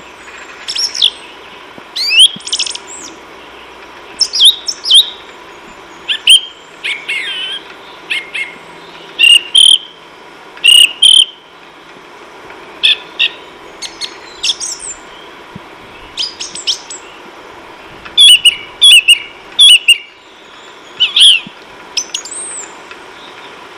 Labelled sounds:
Song Thrush (Turdus philomelos)
- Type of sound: song